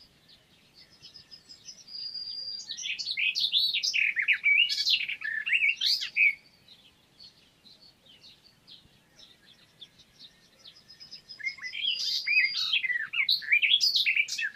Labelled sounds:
Garden Warbler (Sylvia borin)
- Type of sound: song